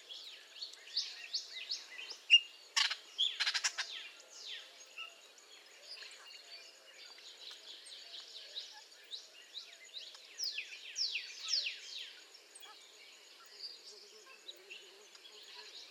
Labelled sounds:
Streak-backed Oriole (Icterus pustulatus)